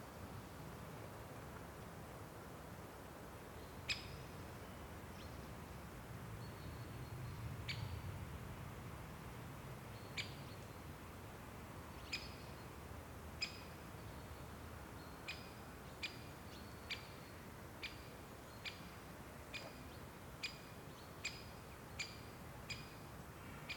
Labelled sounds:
Great Spotted Woodpecker (Dendrocopos major)
- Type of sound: call
- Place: Gmina Rydzyna (near Kłoda), leszczyński, Greater Poland Voivodeship, Poland
- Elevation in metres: 100
- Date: 2022-01-02 10:20
- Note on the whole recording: Small young coniferous forest. Left recorder Zoom H5 + Sennheiser MKE 600. No edit